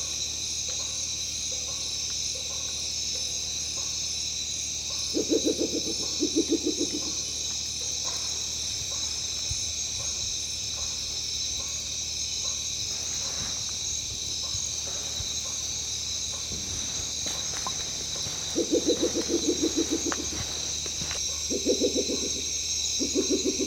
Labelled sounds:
Spectacled Owl (Pulsatrix perspicillata)